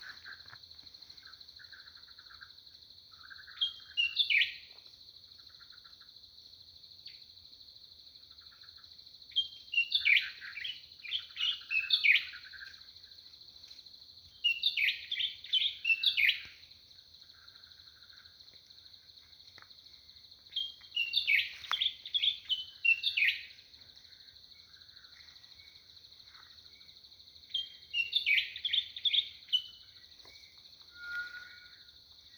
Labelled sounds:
Kretschmer's Longbill (Macrosphenus kretschmeri)